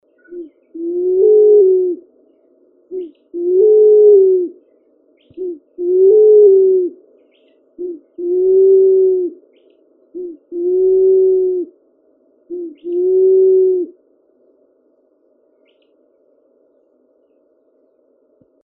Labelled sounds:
Pink Pigeon (Nesoenas mayeri)
- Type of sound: song
- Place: Black River Gorges National Park, Savanne Trail, Mauritius
- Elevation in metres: 700
- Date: 2012-11-19